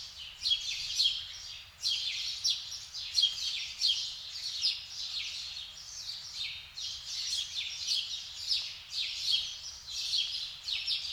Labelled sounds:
House Sparrow (Passer domesticus)
- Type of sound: call